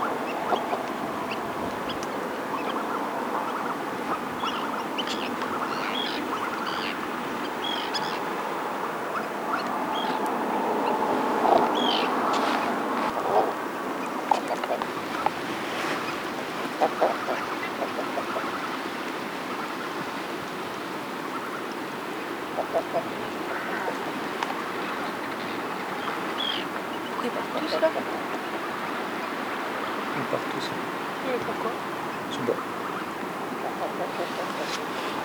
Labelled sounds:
Common Eider (Somateria mollissima)
- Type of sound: call